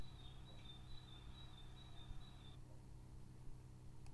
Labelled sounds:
Great Tit (Parus major)
- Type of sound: song
- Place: Great Britain (near Warminster), Wiltshire, England, United Kingdom
- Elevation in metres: 110
- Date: 2021-01-16 12:00